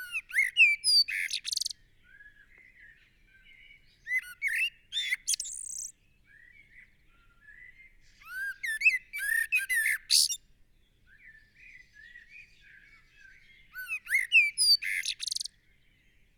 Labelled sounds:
Common Blackbird (Turdus merula)
- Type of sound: song